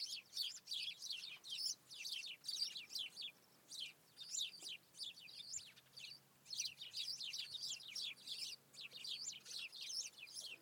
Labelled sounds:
Spanish Sparrow (Passer hispaniolensis)
- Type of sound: call